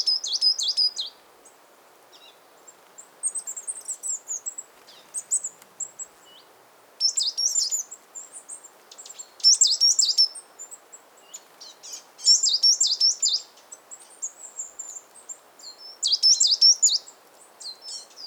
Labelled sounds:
Coal Tit (Periparus ater)